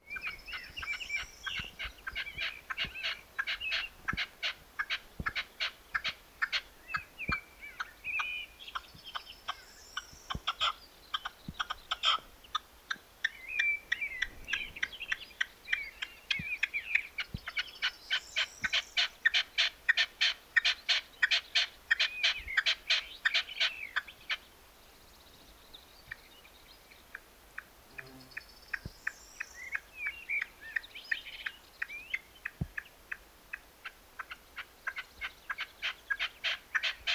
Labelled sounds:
Red-legged Partridge (Alectoris rufa)
- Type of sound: song
- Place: Sierra de las Nieves (Zona de Conejeras), Spain
- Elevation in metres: 1100
- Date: 2022-06-02 09:30